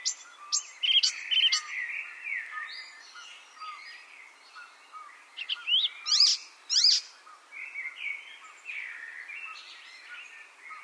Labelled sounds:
Icterine Warbler (Hippolais icterina)
- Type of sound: song